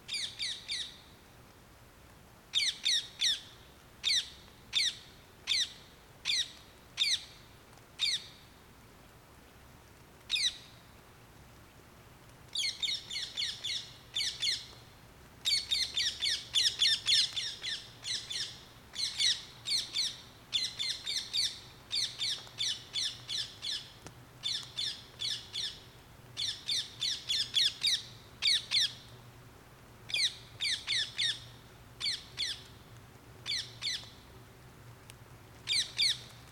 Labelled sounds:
Rose-ringed Parakeet (Psittacula krameri)